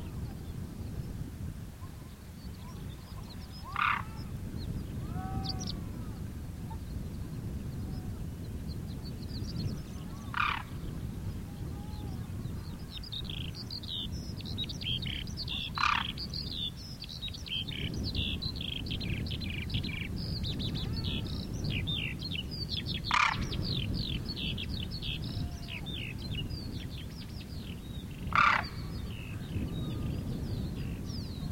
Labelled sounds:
Demoiselle Crane (Grus virgo)
- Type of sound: call